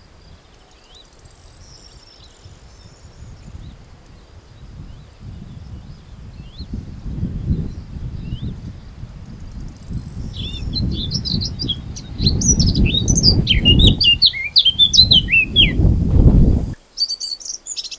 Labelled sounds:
Eurasian Blackcap (Sylvia atricapilla)
- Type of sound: song